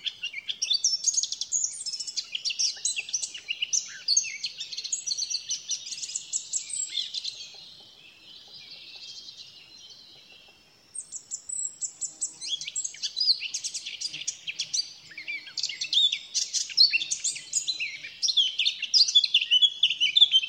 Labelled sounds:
Eurasian Blackcap (Sylvia atricapilla)